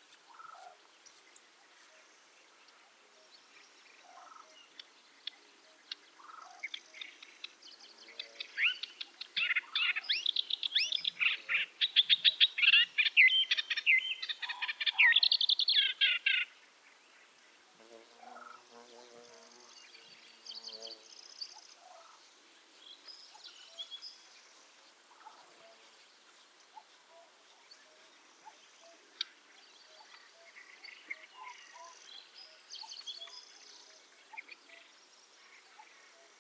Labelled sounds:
Thick-billed Warbler (Arundinax aedon)
- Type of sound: song